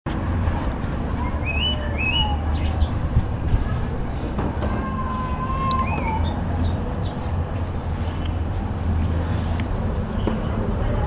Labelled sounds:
Chiguanco Thrush (Turdus chiguanco)
- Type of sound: song
- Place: Machu Picchu, Cuzco, Peru
- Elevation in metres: 2400
- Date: 2011-11-09 08:00